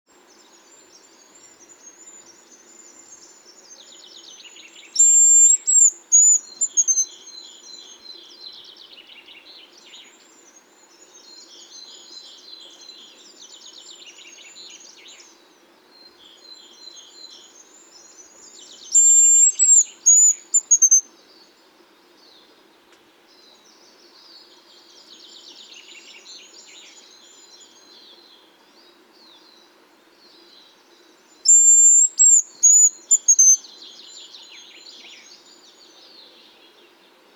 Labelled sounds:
Hazel Grouse (Tetrastes bonasia)
- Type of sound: song
- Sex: male
- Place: Tivedens National Park, Västergötland, Sweden
- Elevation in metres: 170
- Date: 2014-04-27 06:50